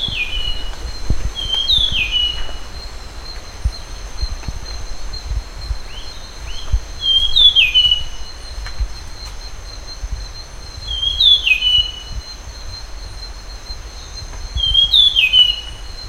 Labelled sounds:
White-breasted Wood Wren (Henicorhina leucosticta)
- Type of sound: call